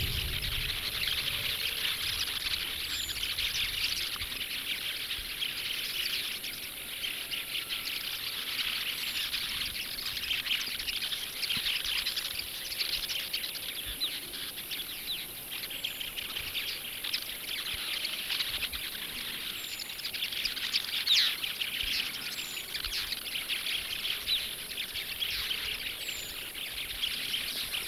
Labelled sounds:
South African Cliff Swallow (Petrochelidon spilodera)
- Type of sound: call